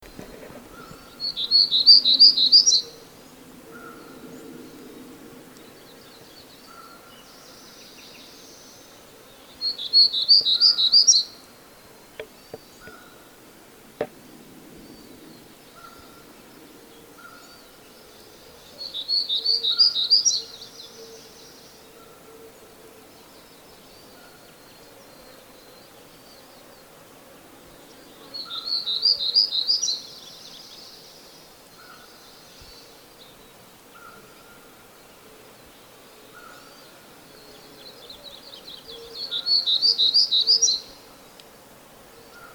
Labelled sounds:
Black-throated Grey Warbler (Setophaga nigrescens)
- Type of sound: song
- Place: Banning Creek, United States
- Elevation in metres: 1800
- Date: 2014-04-20 08:30
- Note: Natural vocalization from a bird perched at the crown of a Ponderosa Pine